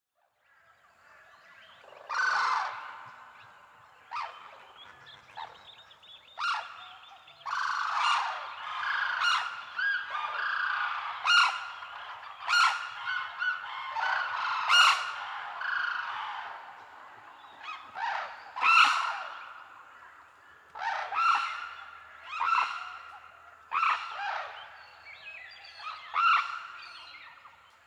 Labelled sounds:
Sarus Crane (Antigone antigone)
- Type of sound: call
- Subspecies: gillae
- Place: Chong Swamp, Oyala-Thumutang NP, Queensland, Australia
- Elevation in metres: 70
- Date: 2018-08-31 08:00